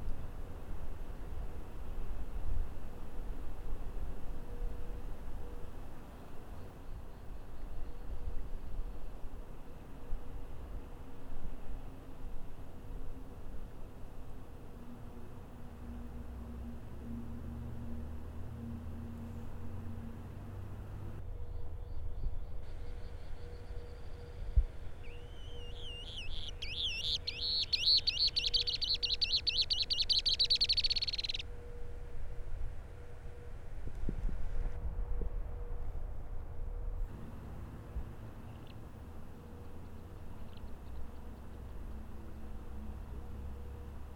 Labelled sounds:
Junin Canastero (Asthenes virgata)
- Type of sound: song